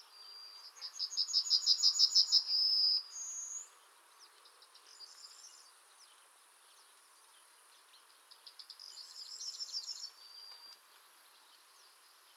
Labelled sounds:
Yellowhammer (Emberiza citrinella)
- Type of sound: song